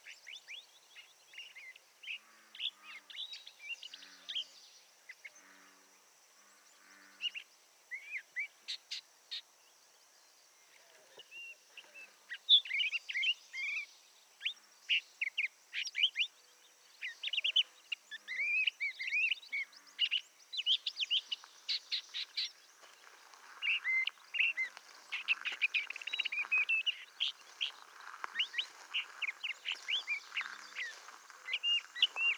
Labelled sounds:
Crissal Thrasher (Toxostoma crissale)